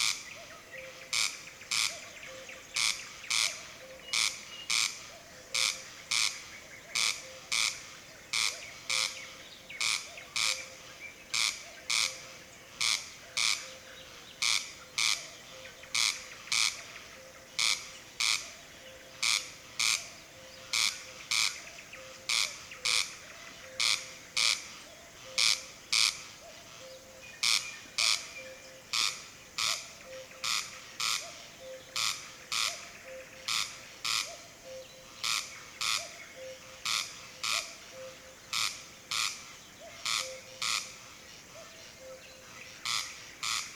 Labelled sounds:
Corn Crake (Crex crex)
- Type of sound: song